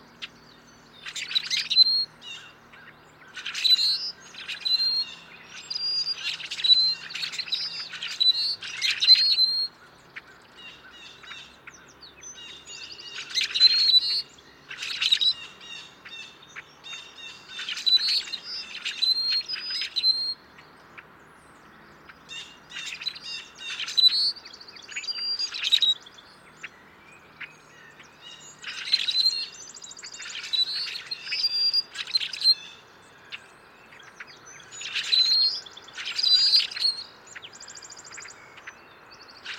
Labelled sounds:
Rusty Blackbird (Euphagus carolinus)
- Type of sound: call